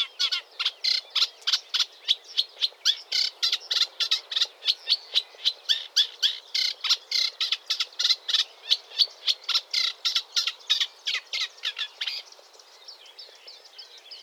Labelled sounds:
Eurasian Reed Warbler (Acrocephalus scirpaceus)
- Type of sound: song